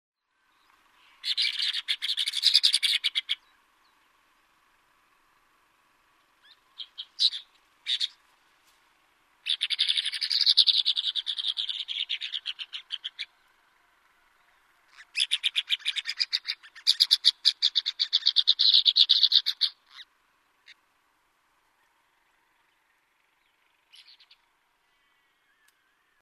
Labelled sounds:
Egyptian Plover (Pluvianus aegyptius)
- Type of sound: call
- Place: Sapeliga, White Volta, Upper East, Ghana
- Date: 2022-03-14 10:00